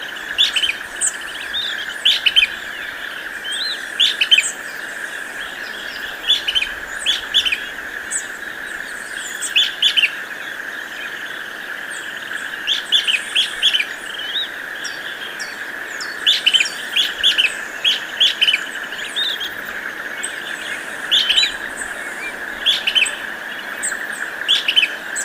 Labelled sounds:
Loggerhead Kingbird (Tyrannus caudifasciatus)
- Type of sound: dawn song
- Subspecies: jamaicensis
- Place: Silver Hill Gap, St. Andrew, Jamaica
- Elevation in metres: 1050
- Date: 2010-04-14 05:30